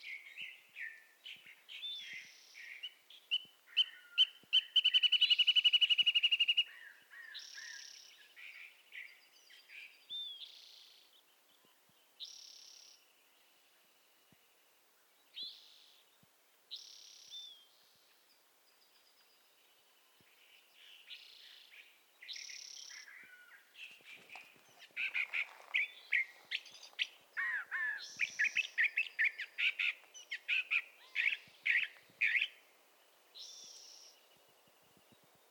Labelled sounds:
California Thrasher (Toxostoma redivivum)
- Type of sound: song